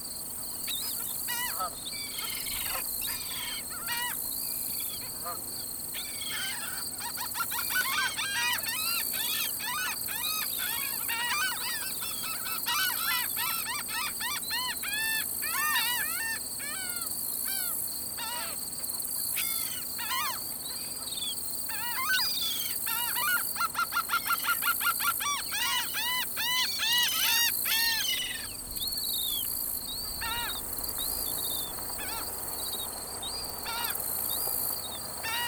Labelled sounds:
Laughing Gull (Leucophaeus atricilla)
- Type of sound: call
- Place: Edwin B. Forsythe National Wildlife Refuge (near Galloway), Atlantic County, New Jersey, United States
- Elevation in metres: 0
- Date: 2011-08-23 13:45
- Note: Unmodified. Marshy habitat